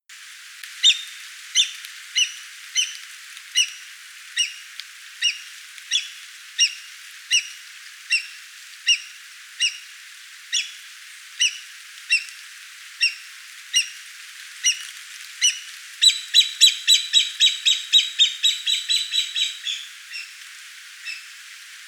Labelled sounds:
Crowned Hornbill (Lophoceros alboterminatus)
- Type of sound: call
- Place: Pemba North, Ngezi Forest edge, Tanzania
- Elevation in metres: 35
- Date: 2021-01-17 12:14